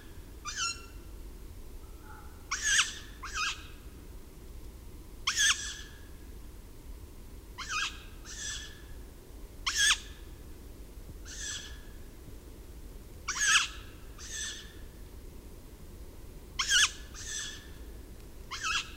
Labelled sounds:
Tawny Owl (Strix aluco)